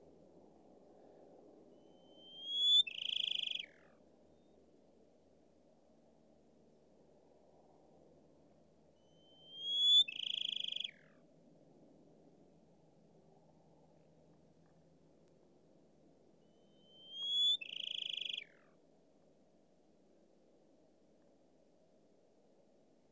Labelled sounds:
African Rock Pipit (Anthus crenatus)
- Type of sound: song
- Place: Lemoenfontein, Beaufort West, Western Cape, South Africa
- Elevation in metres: 1000
- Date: 2017-11-13 06:30
- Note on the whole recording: Arp250